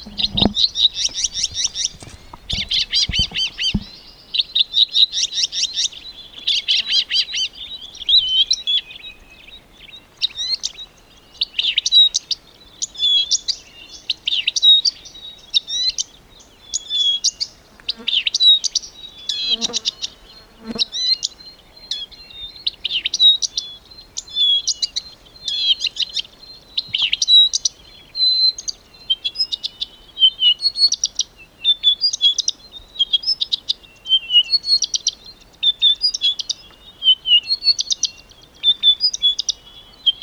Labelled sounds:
Melodious Lark (Mirafra cheniana)